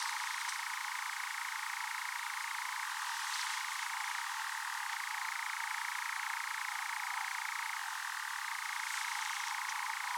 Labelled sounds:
European Nightjar (Caprimulgus europaeus)
- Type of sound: song
- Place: Leusden, Leusden, Utrecht, Netherlands
- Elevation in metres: 40
- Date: 2015-06-01 22:23